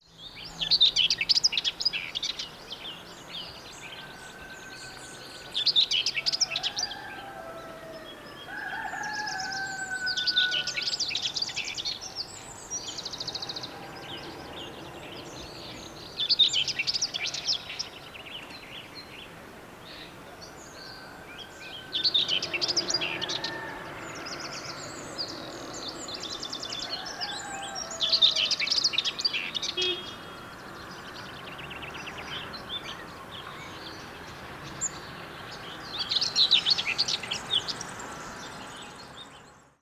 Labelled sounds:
Common Whitethroat (Curruca communis)
- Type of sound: song
- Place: Ain Soltane, Ghardimaou, Gouvernorat de Jendouba, Tunisia
- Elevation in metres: 800
- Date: 2015-05-15 07:00